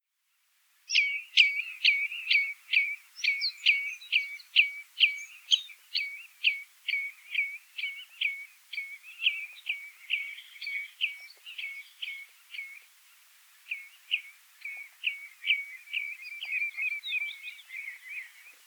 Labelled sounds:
Common Redshank (Tringa totanus)
- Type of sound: song
- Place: Oosterend Terschelling, Terschelling, Friesland, Netherlands
- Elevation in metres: 0
- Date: 2021-05-15 12:21